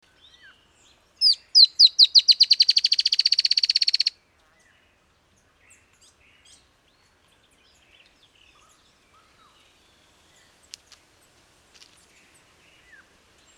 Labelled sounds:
Dusky-tailed Antbird (Drymophila malura)
- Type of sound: song
- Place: Intervales State Park, Sao Paolo, Brazil
- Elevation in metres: 850
- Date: 2014-09-29 11:30
- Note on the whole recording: natural vocalization; song from a male bird moving low through dense growth at the edge of young secondary forest